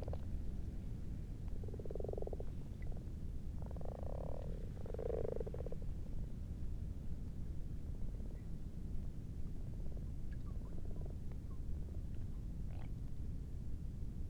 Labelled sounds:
Common Frog (Rana temporaria)
- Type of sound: advertisement call